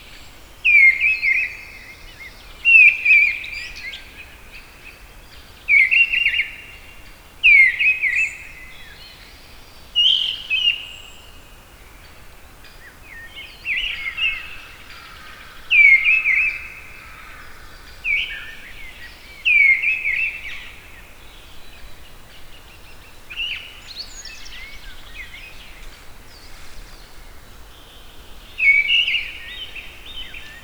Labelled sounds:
Mistle Thrush (Turdus viscivorus)
- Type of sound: song